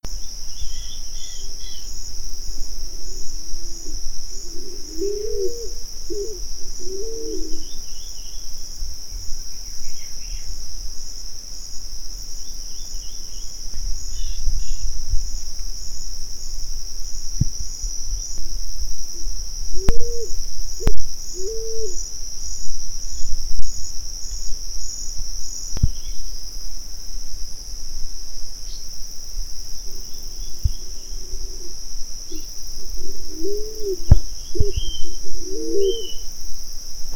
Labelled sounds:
Scaled Pigeon (Patagioenas speciosa)
- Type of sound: song
- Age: adult
- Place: Santa Rita do Novo Destino, Goiás, Chácara Jayrson, Brazil
- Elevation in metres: 500
- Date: 2021-01-01 7:56